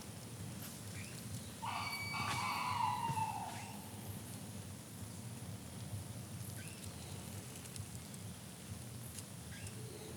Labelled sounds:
Tawny Owl (Strix aluco)
- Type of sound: song